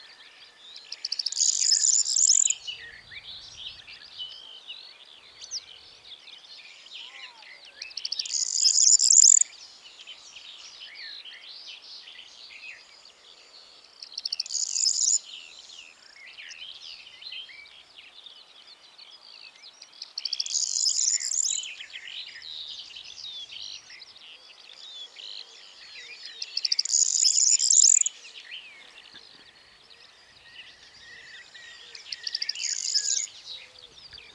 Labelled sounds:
Corn Bunting (Emberiza calandra)
- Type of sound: song
- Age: adult
- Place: Garlitz, Weg zum Beobachtungsturm Buckow, Germany
- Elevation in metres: 30
- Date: 2023-05-24 11:29